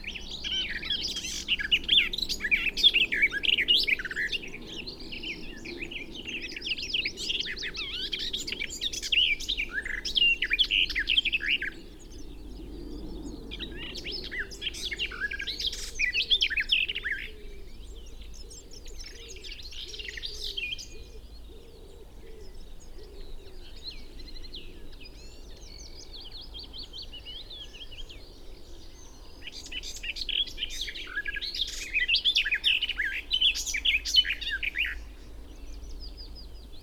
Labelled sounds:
Garden Warbler (Sylvia borin)
- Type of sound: song